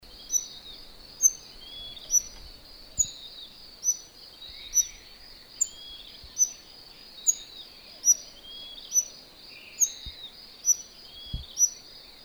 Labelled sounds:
Blue-throated Mountaingem (Lampornis clemenciae)
- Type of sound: song
- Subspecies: bessophilus
- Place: Portal, Arizona, United States
- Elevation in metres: 1400
- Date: 2011-06-24 05:01